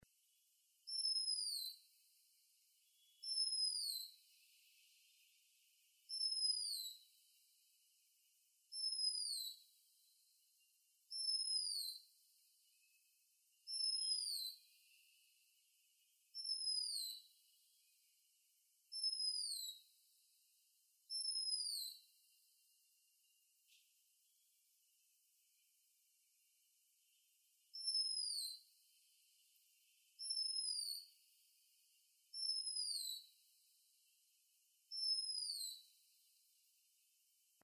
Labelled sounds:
Band-winged Nightjar (Systellura longirostris)
- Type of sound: song
- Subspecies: ruficervix
- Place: Bogota-Chapinero, Colombia
- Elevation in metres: 2600
- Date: 2013-01-24 19:00
- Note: in the roofs of Hotel Casona del Patio